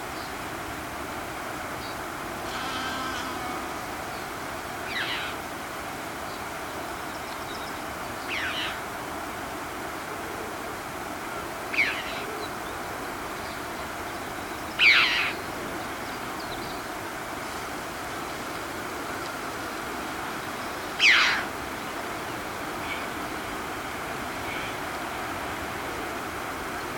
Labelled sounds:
Red-billed Chough (Pyrrhocorax pyrrhocorax)
- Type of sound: flight call
- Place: Goulien, Finistère, Bretagne, France
- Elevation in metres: 80
- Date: 2021-03-28 11:00